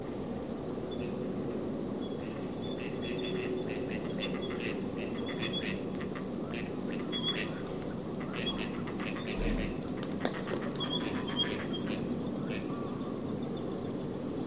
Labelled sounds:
Gadwall (Mareca strepera)
- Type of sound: call, flight call
- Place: Driel, Overbetuwe, Gelderland, Netherlands
- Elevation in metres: 10
- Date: 2019-09-04 03:00